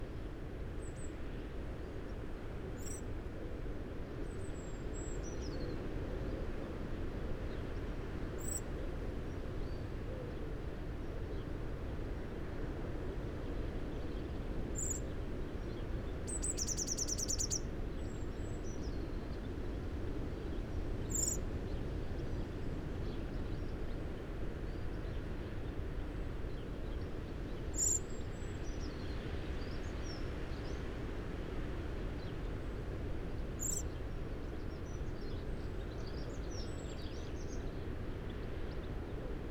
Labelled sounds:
Common Blackbird (Turdus merula)
- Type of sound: call
- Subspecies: merula
- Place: Ryedale District, (near Helperthorpe), North Yorkshire, England, United Kingdom
- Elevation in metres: 80
- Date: 2019-03-13 07:05